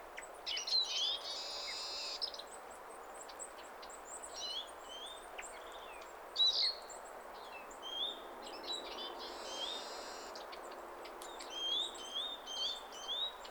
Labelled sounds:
Eurasian Siskin (Spinus spinus)